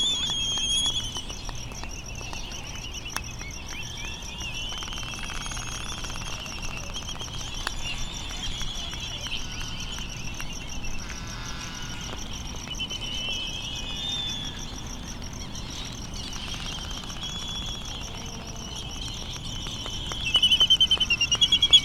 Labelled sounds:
Laysan Albatross (Phoebastria immutabilis)